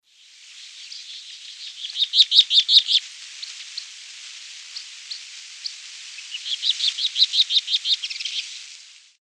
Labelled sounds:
Rufous-banded Miner (Geositta rufipennis)
- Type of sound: song
- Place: Quebrada de Paposo, Antofagasta, II Region, Chile
- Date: 2001-07-23